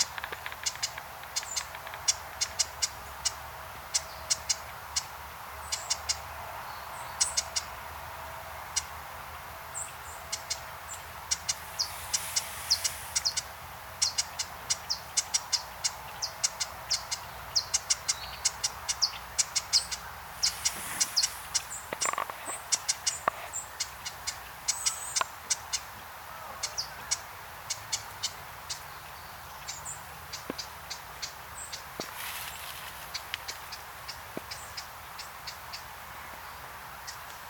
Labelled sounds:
Marsh Wren (Cistothorus palustris)
- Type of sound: song
- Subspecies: browningi
- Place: Swan Lake, Victoria, Vancouver Island, BC, Canada
- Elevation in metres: 10
- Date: 2021-11-10 10:30